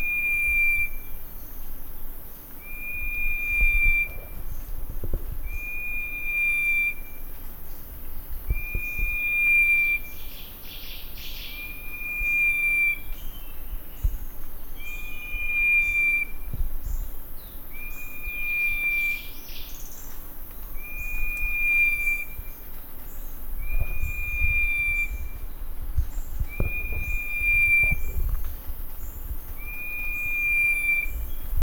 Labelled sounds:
Winifred's Warbler (Scepomycter winifredae)
- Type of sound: song